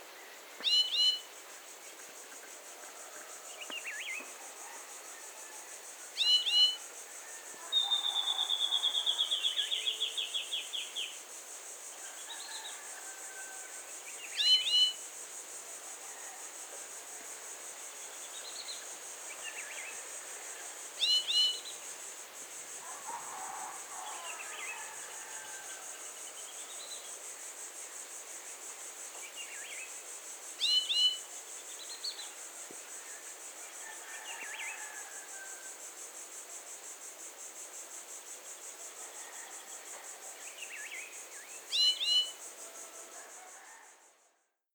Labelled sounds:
Velvet-fronted Euphonia (Euphonia concinna)
- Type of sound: call